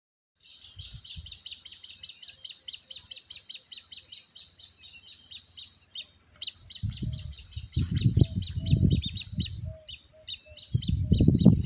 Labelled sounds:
Crowned Hornbill (Lophoceros alboterminatus)
- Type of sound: call
- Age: adult
- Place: Handeni, Tanga Region, Tanzania
- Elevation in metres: 700
- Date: 2021-04-17 10:47
- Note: recorded by daudi peter